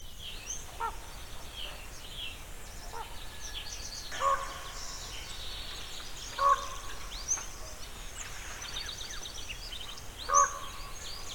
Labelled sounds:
Northern Raven (Corvus corax)
- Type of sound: call
- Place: San Antonio de las Alanzas, Coahuila, Mexico
- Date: 2000-06-01 07:00
- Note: ID certainty 100%. (Archiv. tape 101 side B track 46 seq. A)